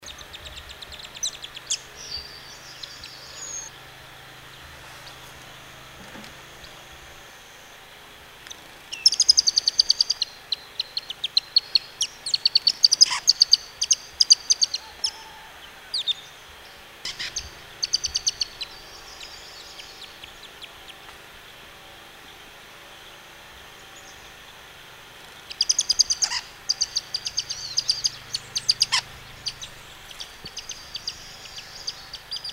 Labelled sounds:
Malagasy Kingfisher (Corythornis vintsioides)
- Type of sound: alarm call, call
- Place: Andasibe, Perinet, Toamasina, Madagascar
- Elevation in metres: 950
- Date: 2013-12-20 09:00
- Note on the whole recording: two birds chasing each other around a small pond